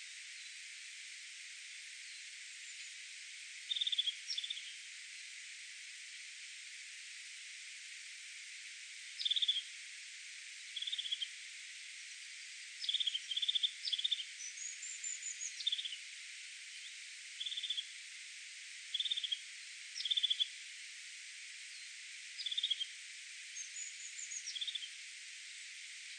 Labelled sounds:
European Crested Tit (Lophophanes cristatus)
- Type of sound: call